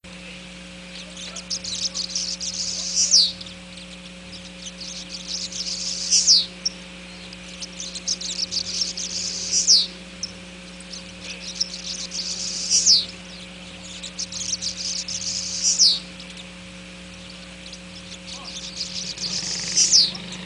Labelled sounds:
Blue-and-white Swallow (Pygochelidon cyanoleuca)
- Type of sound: song
- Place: Vidal Ramos, Santa Catarina, Brazil
- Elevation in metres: 360
- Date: 2011-08-21 10:13